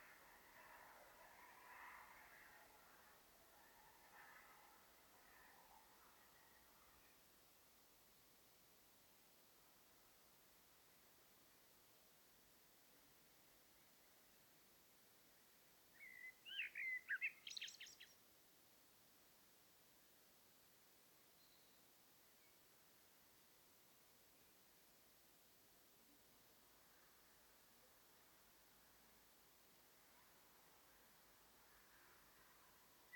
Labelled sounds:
Common Blackbird (Turdus merula)
- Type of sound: song